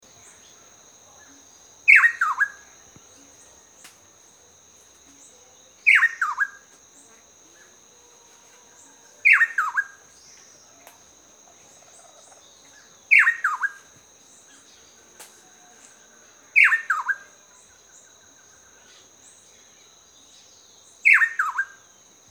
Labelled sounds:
Rosy Thrush-tanager (Rhodinocichla rosea)
- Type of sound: song
- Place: Laguna Tabacal, Colombia
- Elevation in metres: 1600
- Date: 2014-04-06 11:00